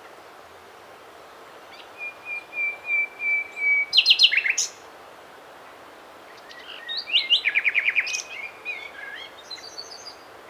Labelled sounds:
Common Nightingale (Luscinia megarhynchos)
- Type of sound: song